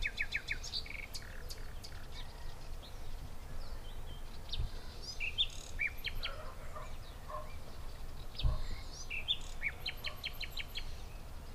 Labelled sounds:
Common Nightingale (Luscinia megarhynchos)
- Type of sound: song